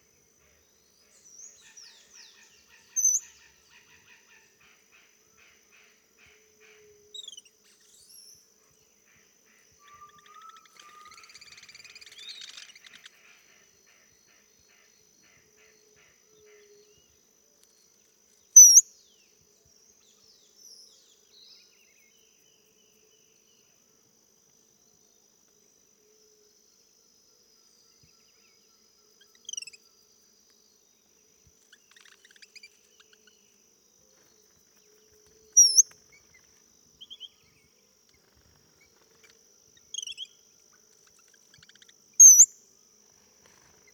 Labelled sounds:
Crested Becard (Pachyramphus validus)
- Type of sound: song
- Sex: male
- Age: adult
- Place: Bodoquena, Mato Grosso do Sul, Brazil
- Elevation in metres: 240
- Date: 2023-11-20 08:00